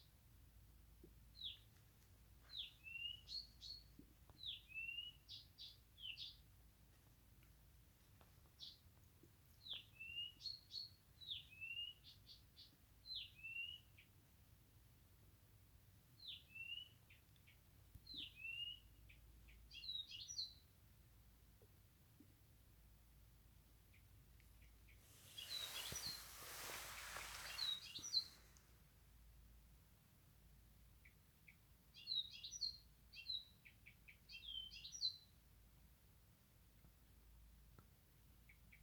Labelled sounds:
Blyth's Reed Warbler (Acrocephalus dumetorum)
- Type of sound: song